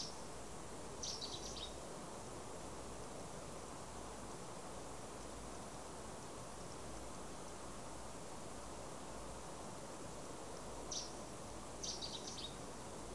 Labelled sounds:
Cetti's Warbler (Cettia cetti)
- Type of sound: song